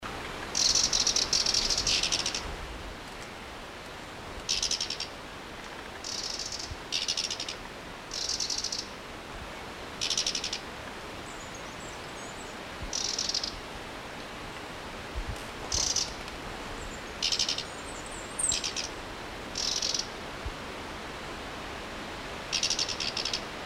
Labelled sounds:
Mountain Wren (Troglodytes solstitialis)
- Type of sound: Alarm call
- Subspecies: solitarius
- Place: Hacienda Las Cruces, area La Ceja-Toche, Mpio Ibague, Tolima, Colombia
- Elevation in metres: 2800
- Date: 1998-06-16 08:07